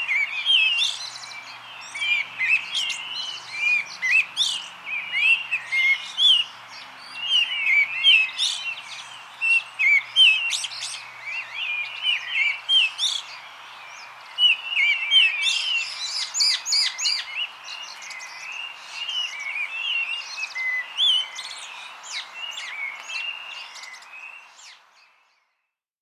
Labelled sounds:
Great Thrush (Turdus fuscater)
- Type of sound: song